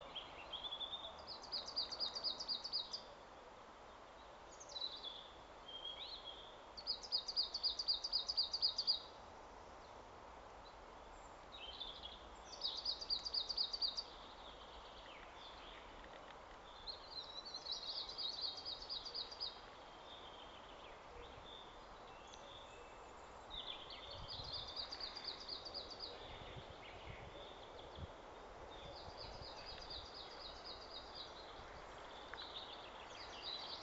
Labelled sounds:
Coal Tit (Periparus ater)
- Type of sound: song
- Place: Russian Federation Urzhumka, Zvenigovsky District, Mari El Republic, Russian Federation
- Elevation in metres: 60
- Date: 2013-05-09 10:00